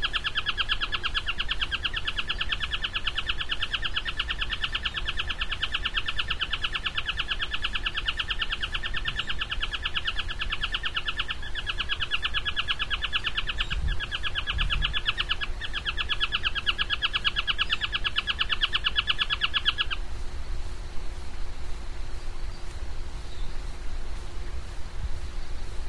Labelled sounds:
Diademed Tapaculo (Scytalopus schulenbergi)
- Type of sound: long series. alarm?